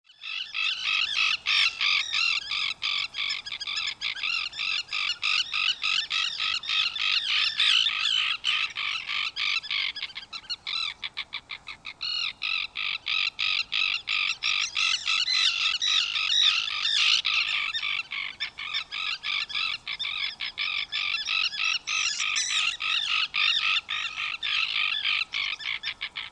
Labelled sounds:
Common Tern (Sterna hirundo)
- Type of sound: call
- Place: Uppsala, Arike Fyris, Sweden
- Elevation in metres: 50
- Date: 2012-05-03 13:45